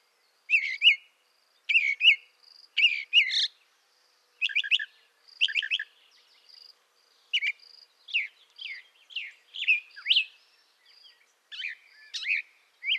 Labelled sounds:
Northern Mockingbird (Mimus polyglottos)
- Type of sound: song